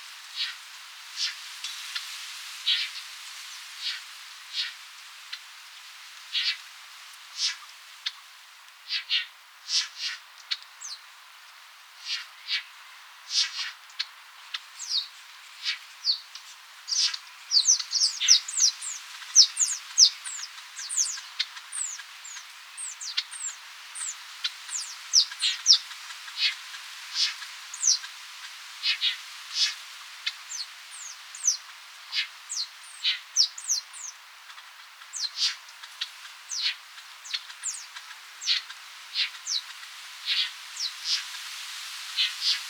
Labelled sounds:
Black-headed Weaver (Ploceus melanocephalus)